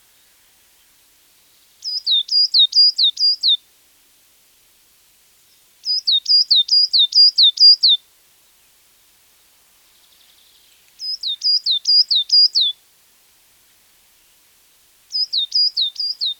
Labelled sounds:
Coal Tit (Periparus ater)
- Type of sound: song